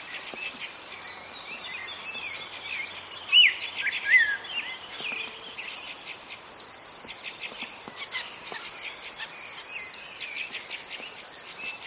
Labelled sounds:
Black-throated Grosbeak (Saltator fuliginosus)
- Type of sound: song